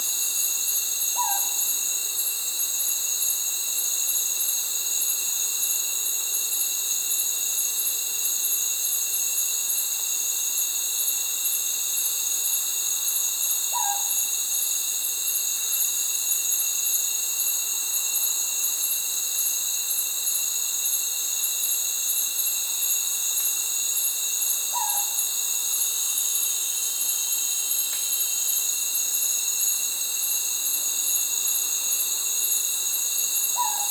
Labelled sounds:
Sunda Scops Owl (Otus lempiji)
- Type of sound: song
- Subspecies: lempiji
- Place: Jenut Muda, Taman Negara Pahang, Malaysia
- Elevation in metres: 80
- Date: 2023-08-28 20:00